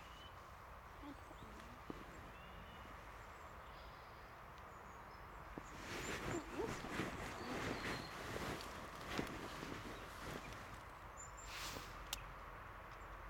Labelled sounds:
Common Firecrest (Regulus ignicapilla)
- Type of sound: call